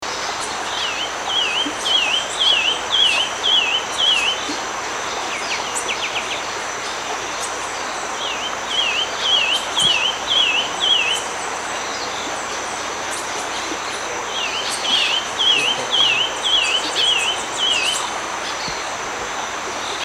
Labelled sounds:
Scrub Greenlet (Hylophilus flavipes)
- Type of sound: song
- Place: Puntarenas, Costa Rica
- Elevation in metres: 260
- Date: 2019-07-26 06:30